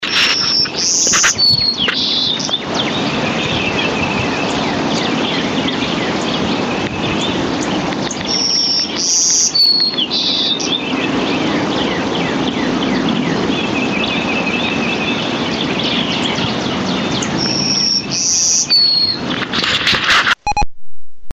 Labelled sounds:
Golden-cheeked Warbler (Setophaga chrysoparia)
- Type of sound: song
- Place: Forth Hood, Texas, United States
- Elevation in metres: 280
- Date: 2010-05-11 07:30